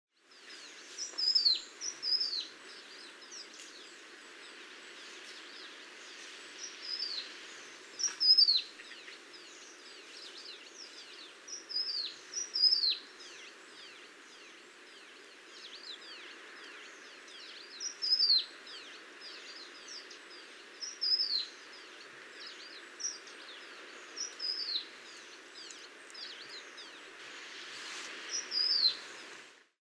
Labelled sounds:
Chestnut-headed Tesia (Cettia castaneocoronata)
- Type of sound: song
- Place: Eagle Nest pass area, Arrunachal Pradesh, India
- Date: 2018-03-31 07:00